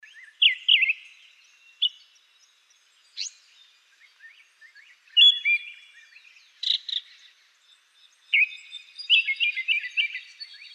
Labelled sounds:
Black Thrush (Turdus infuscatus)
- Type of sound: song
- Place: Campamento El Triunfo, Chiapas, Mexico
- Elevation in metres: 1900
- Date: 2015-03-23 06:47
- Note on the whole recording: singing from an exposed perch on top of the canopy